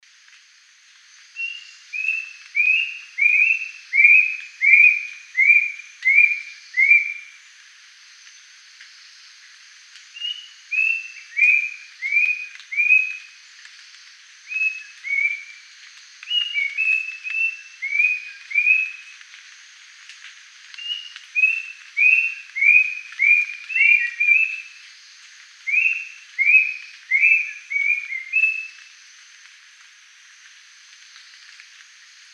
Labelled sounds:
Rusty-breasted Cuckoo (Cacomantis sepulcralis)
- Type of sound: song
- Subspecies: sepulcralis
- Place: Park HQ lower area, Samar Island NP, Eastern Visayas, Philippines
- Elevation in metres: 190
- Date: 2020-02-23 10:16
- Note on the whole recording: At least two birds